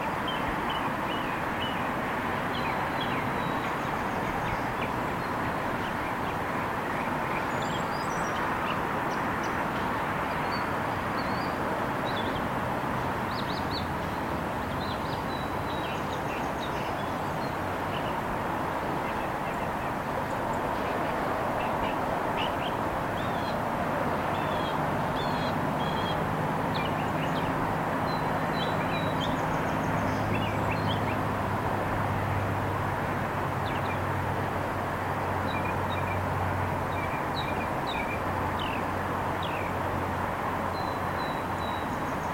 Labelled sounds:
Northern Mockingbird (Mimus polyglottos)
- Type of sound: song